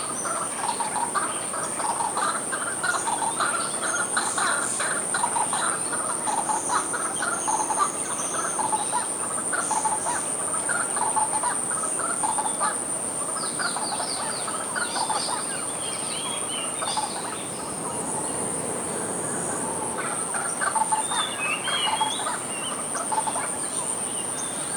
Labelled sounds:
White-breasted Waterhen (Amaurornis phoenicurus)
- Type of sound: song